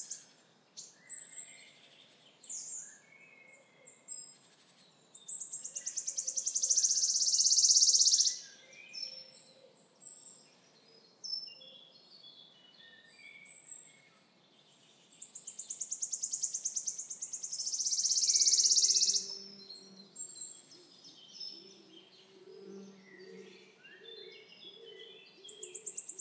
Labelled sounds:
Wood Warbler (Phylloscopus sibilatrix)
- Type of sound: song